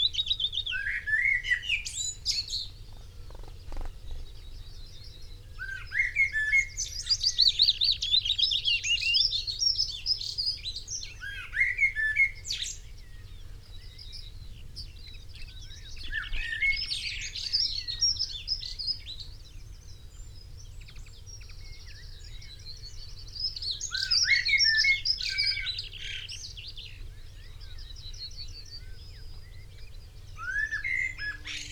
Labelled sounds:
Common Blackbird (Turdus merula)